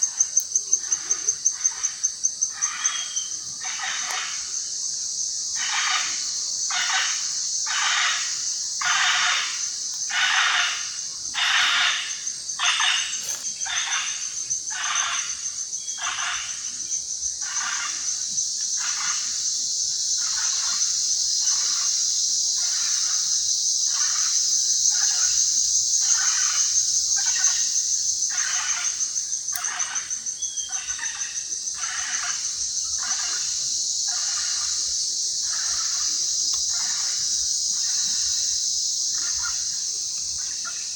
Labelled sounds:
Southern Mealy Amazon (Amazona farinosa)
- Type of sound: song
- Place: Pipeline Road, Soberania National Park, Panama
- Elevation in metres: 70
- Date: 2020-06-02 08:50
- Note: Some Mealy Amazons flew over. Lots of insect noise at the beginning and end of this recording